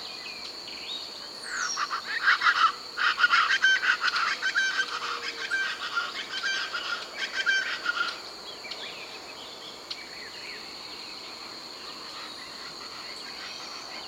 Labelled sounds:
Plain Chachalaca (Ortalis vetula)
- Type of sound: song